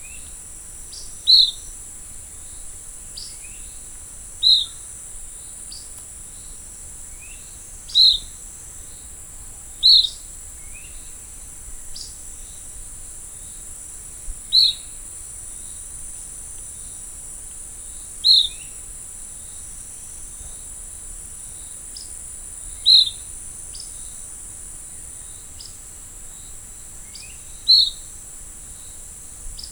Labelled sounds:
Tropical Pewee (Contopus cinereus)
- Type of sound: song